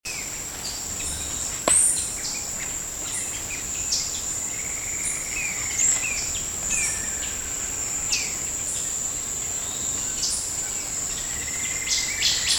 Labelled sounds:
Paradise Tanager (Tangara chilensis)
- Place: PNN Chiribiquete, cunaré- Amú, Colombia
- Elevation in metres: 350
- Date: 2001-01-02